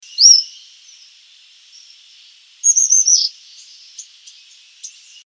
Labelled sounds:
Rufous-winged Fulvetta (Schoeniparus castaneceps)
- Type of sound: song?
- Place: Lo Xo pass, Vietnam
- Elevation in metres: 1100
- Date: 2010-03-12